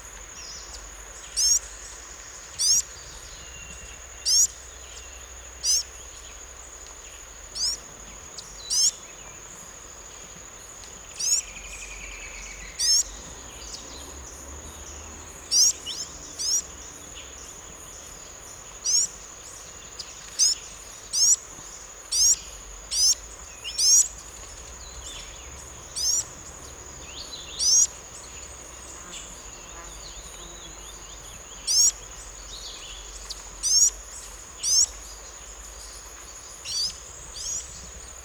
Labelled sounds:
Grey-and-gold Tanager (Poecilostreptus palmeri)
- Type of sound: call
- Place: Rio Silanche, Pedro Vicente Maldonado, Pichincha, Ecuador
- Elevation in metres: 450
- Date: 2010-07-09 06:30